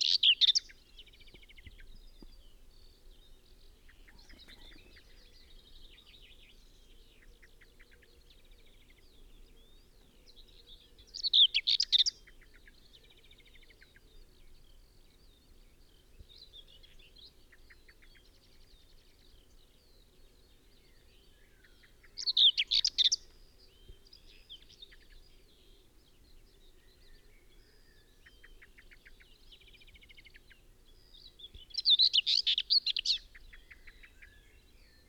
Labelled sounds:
Common Whitethroat (Curruca communis)
- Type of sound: song